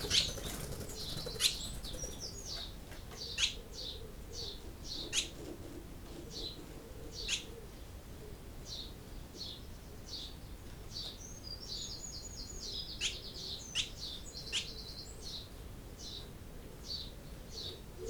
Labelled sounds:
Barn Swallow (Hirundo rustica)
- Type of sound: call